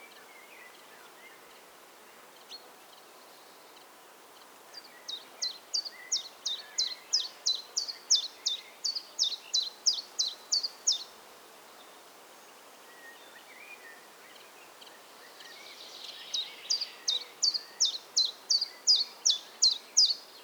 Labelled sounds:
Common Chiffchaff (Phylloscopus collybita)
- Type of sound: song